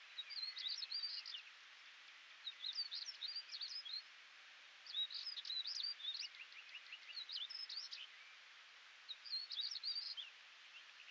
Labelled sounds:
European Stonechat (Saxicola rubicola)
- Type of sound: song